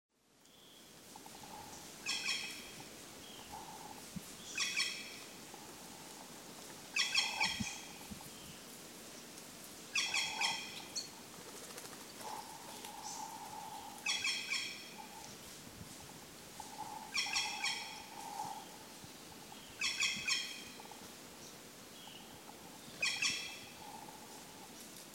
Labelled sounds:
White-tailed Jay (Cyanocorax mystacalis)
- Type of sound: call
- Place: Reserva Natural La Ceiba (Zapotillo - Loja) Cabeza de Toro, Ecuador
- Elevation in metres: 460
- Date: 2014-02-16 10:30